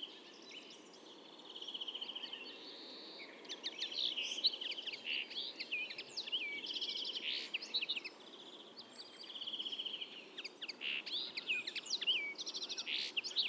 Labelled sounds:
Common Linnet (Linaria cannabina)
- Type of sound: song